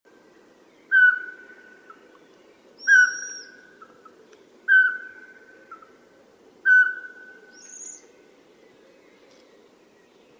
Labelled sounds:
Eurasian Pygmy Owl (Glaucidium passerinum)
- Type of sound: call, song
- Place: Fallahagen, Fröstorp, Tibro Västergötland, Sweden
- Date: 2012-04-14 20:20
- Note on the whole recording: Song from male and contact call from female on breedingplace